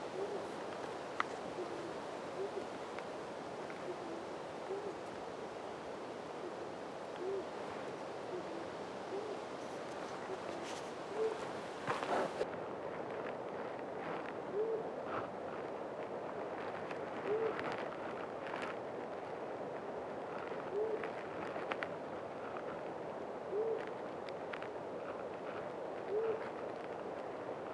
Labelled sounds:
Flammulated Owl (Psiloscops flammeolus)
- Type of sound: song
- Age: adult
- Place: near Pennock Pass, Larimer County, Colorado, United States
- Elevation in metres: 2700
- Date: 2020-06-18 23:35
- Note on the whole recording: recording edited for clarity/